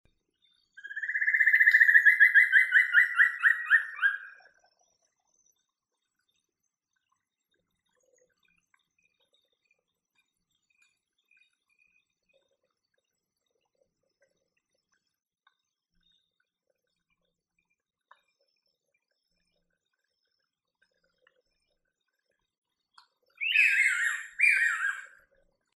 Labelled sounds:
Buff-throated Woodcreeper (Xiphorhynchus guttatus)
- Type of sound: song
- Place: Mata da Ozara, São Sebastião do Tocantins, Tocantins, Brazil
- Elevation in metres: 110
- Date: 2014-06-29 06:30